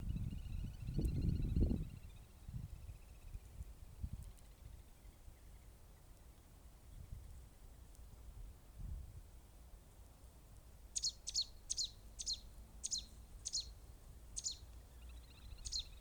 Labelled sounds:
Cetti's Warbler (Cettia cetti)
- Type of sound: call
- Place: Pisa (near Calambrone), Provincia di Pisa, Toscana, Italy
- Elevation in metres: 0
- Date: 2021-03-09 10:00